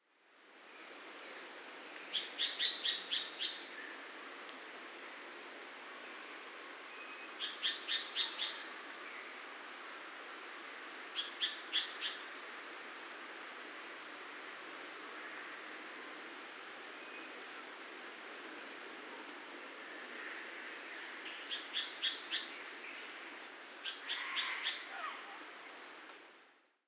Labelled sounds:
White-eared Monarch (Carterornis leucotis)
- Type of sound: call
- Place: Old Coen Track, Iron Range National Park, Queensland, Australia
- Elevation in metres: 40
- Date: 2018-08-27 07:30